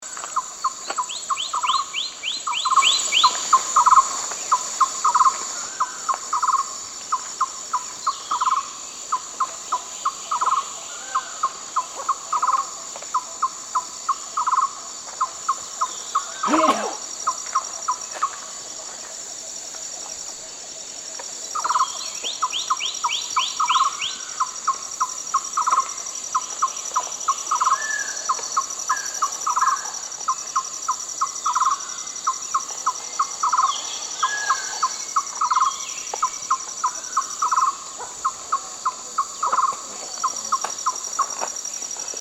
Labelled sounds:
Yellow-crowned Barbet (Psilopogon henricii)
- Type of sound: song
- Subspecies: brachyrhynchus
- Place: Sabah: "Borneo Rainforest Lodge", 64 km W Lahad Datu, Borneo, Malaysia
- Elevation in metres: 290
- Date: 1996-07-31
- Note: Ref.: Borneo2: 53:45-54:27